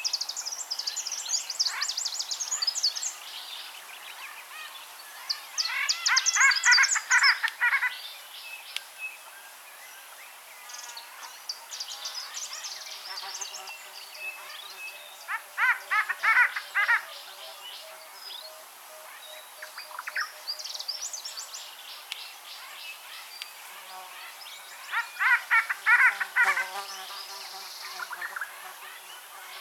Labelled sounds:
Yellow-bellied Greenbul (Chlorocichla flaviventris)
- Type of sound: song